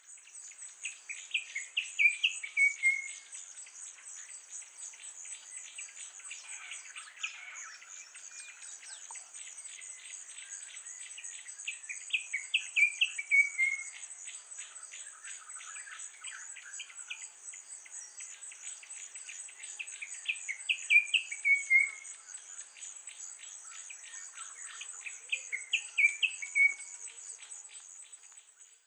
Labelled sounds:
Puvel's Illadopsis (Illadopsis puveli)
- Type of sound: song
- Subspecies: puveli
- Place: Mpak, Ziguinchor, Casamance, Senegal
- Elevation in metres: 30
- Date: 2019-07-06 08:00